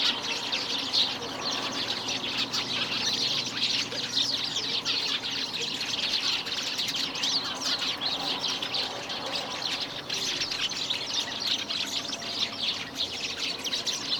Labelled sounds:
Eurasian Tree Sparrow (Passer montanus)